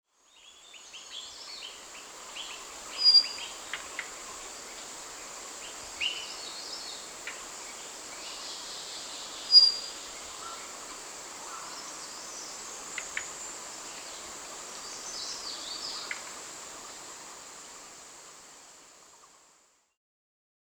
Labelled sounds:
White-tailed Robin (Myiomela leucura)
- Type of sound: call
- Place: Deo Nui San, Vietnam
- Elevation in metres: 1300